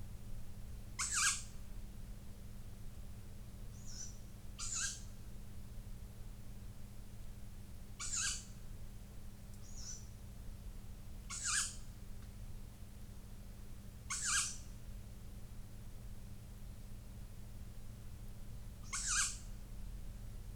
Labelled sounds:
Tawny Owl (Strix aluco)
- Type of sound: call